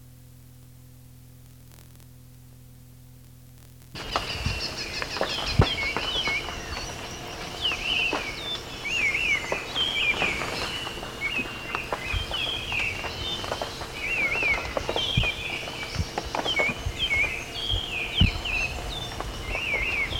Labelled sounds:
Great Thrush (Turdus fuscater)
- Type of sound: dawn song, song
- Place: Sumaco Camp 2, Orellana Province, Ecuador
- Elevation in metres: 2500
- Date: 2004-04-13 06:00